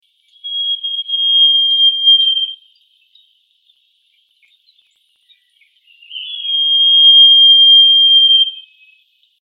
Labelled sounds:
Wattled Ploughbill (Eulacestoma nigropectus)
- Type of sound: song
- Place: Baliem Valley, Indonesia
- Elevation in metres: 3400
- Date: 2009-07-26